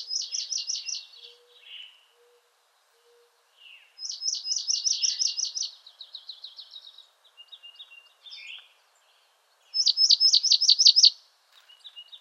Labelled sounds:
Dark-eyed Junco (Junco hyemalis)
- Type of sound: song